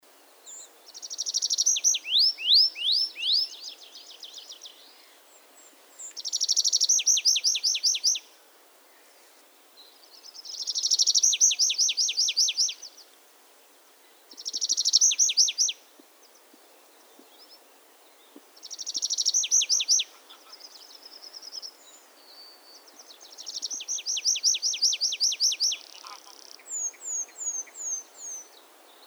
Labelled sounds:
Tree Pipit (Anthus trivialis)
- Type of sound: song
- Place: Vriezenveen, Twenterand, Overijssel, Netherlands
- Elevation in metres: 10
- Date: 2013-04-24 09:49